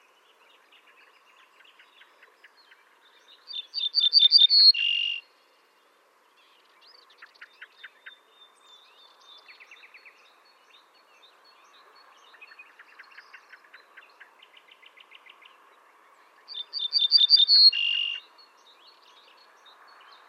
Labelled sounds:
Ortolan Bunting (Emberiza hortulana)
- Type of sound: song